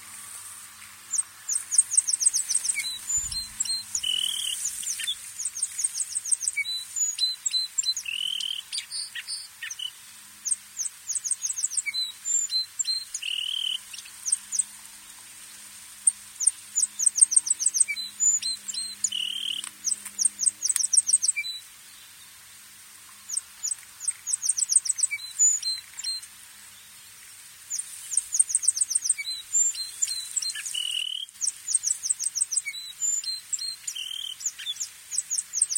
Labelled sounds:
Song Sparrow (Melospiza melodia)
- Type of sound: subsong